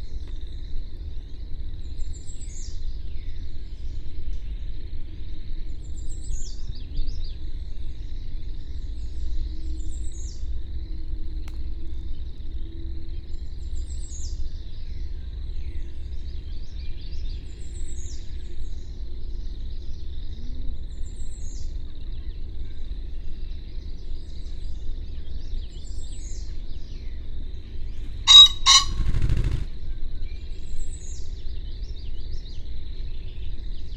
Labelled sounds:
Common Pheasant (Phasianus colchicus)